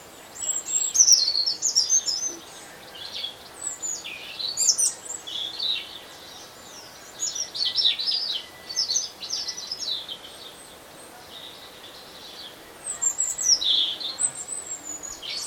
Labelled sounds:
European Robin (Erithacus rubecula)
- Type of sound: song